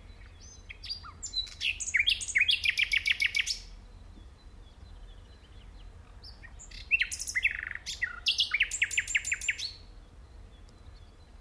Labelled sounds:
Common Nightingale (Luscinia megarhynchos)
- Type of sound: song